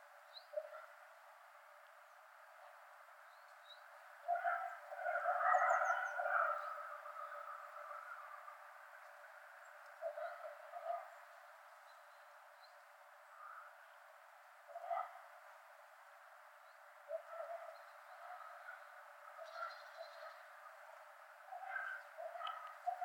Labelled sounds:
Carrion Crow (Corvus corone)
- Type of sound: call